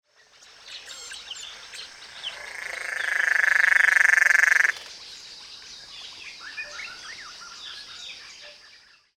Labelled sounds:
Double-toothed Barbet (Lybius bidentatus)
- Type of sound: song
- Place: Bigodi Swamp, southeast of Kibale NP, Bunyoro, Uganda
- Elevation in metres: 1200
- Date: 2018-07-26 10:15
- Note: Natural song from one of a pair of birds moving around some scrubby growth at the interface between a large pasture and secondary woodland